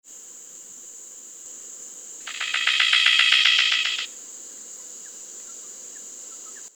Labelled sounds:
Golden Bowerbird (Prionodura newtoniana)
- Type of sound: display
- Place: Mount Hypipamee NP, Atherton Tableland Qld, Australia
- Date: 2011-12-15 15:10